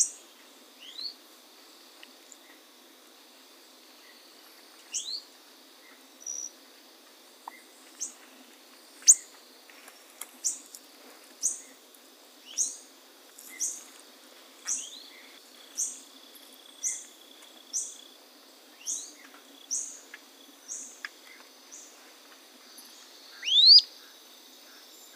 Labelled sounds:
Blue-crowned Manakin (Lepidothrix coronata)
- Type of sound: call